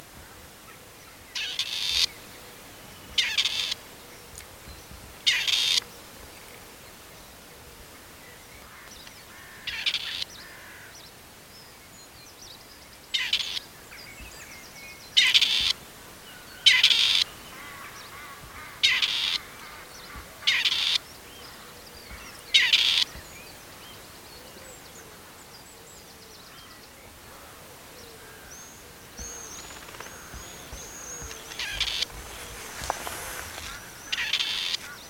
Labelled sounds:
Grey Partridge (Perdix perdix)
- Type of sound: call
- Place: Egmond-Binnen, Bergen, Noord-Holland, Netherlands
- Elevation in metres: 0
- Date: 2018-05-20 06:40